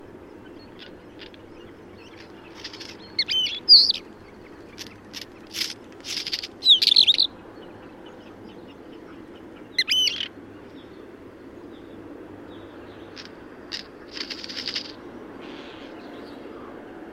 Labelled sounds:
Northern Wheatear (Oenanthe oenanthe)
- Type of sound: song
- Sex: male
- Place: Hirta, St Kilda, Outer Hebrides, Scotland, United Kingdom
- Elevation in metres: 60
- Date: 2016-05-27 12:30